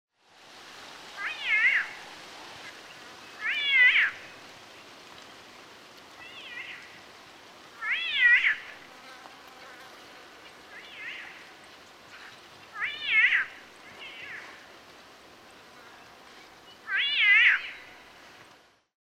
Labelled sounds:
Greater Blue-eared Starling (Lamprotornis chalybaeus)
- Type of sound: call
- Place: Kuloro, Kombo East, West Coast Region, Gambia
- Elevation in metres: 10
- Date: 2018-06-17 13:00